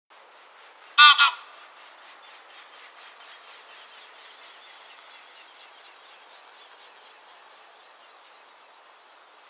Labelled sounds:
Greylag Goose (Anser anser)
- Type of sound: alarm call, flight call
- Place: Arnhem, Arnhem, Gelderland, Netherlands
- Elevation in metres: 10
- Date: 2016-07-25 06:20